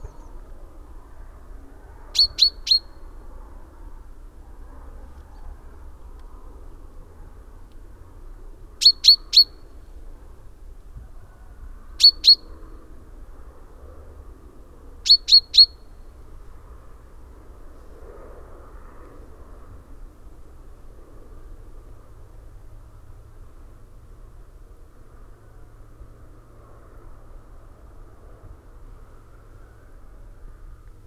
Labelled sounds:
Common Chaffinch (Fringilla coelebs)
- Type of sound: call